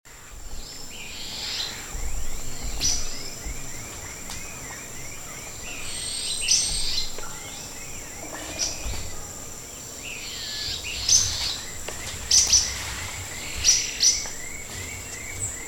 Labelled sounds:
Common Scale-backed Antbird (Willisornis poecilinotus)
- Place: PNN Chiribiquete, cunaré- Amú, Colombia
- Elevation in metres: 350
- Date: 2001-01-02